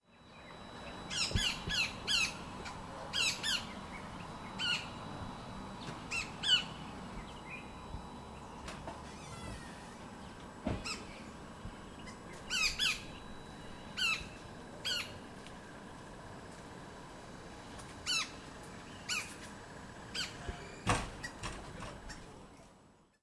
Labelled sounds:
Southern White-crowned Shrike (Eurocephalus anguitimens)
- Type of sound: call
- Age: juvenile
- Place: Kruger Park (near Kruger National Park), Mopani, Limpopo, South Africa
- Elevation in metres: 420
- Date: 2017-04-04 09:30
- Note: Juvenile calling from trees at gate with adult bird nearby